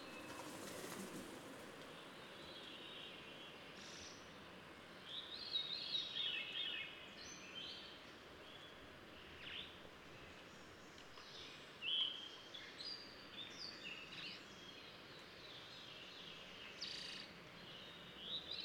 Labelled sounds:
Veery (Catharus fuscescens)
- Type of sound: song